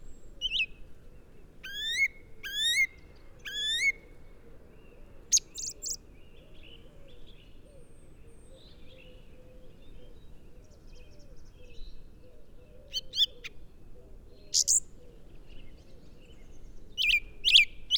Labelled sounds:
Song Thrush (Turdus philomelos)